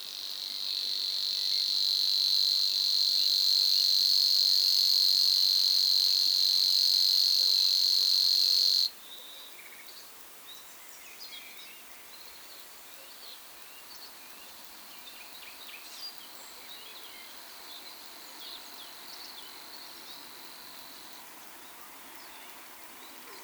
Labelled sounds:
Savi's Warbler (Locustella luscinioides)